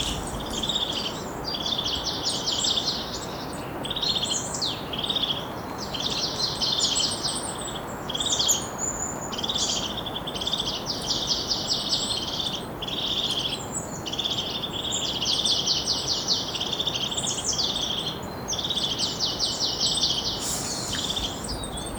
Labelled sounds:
European Crested Tit (Lophophanes cristatus)
- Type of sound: song
- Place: Nägelsee, Switzerland
- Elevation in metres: 650
- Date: 2024-02-03 09:08